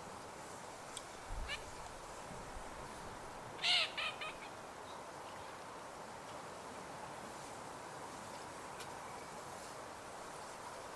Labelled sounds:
Eurasian Teal (Anas crecca)
- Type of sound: call